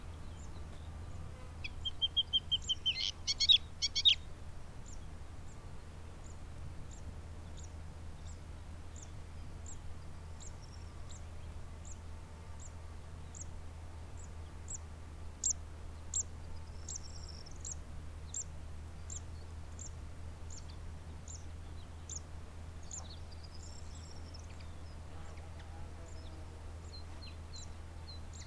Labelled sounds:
Bluethroat (Luscinia svecica)
- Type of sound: song
- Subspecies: namnetum
- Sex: male
- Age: adult
- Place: Pointe d'Aiguillon (near L'Aiguillon-la-Presqu'ile), Vendée, Pays de la Loire, France
- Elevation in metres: 0
- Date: 2022-06-10 11:00